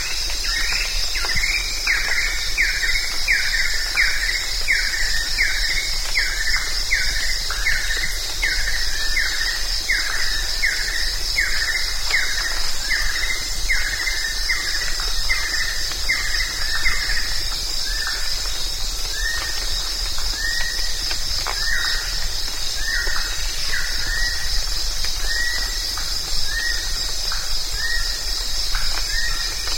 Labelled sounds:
Rufous-collared Kingfisher (Actenoides concretus)
- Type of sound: song